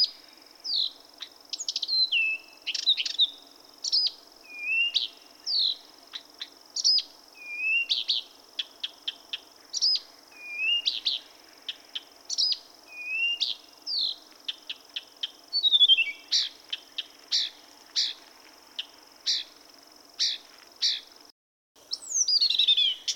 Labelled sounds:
Blyth's Reed Warbler (Acrocephalus dumetorum)